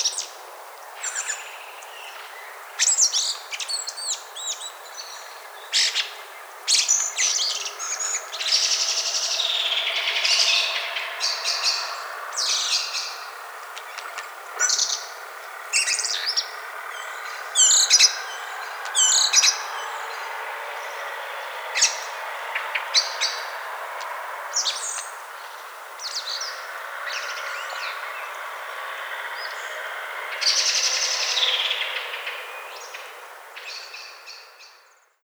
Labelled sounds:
Common Blackbird (Turdus merula)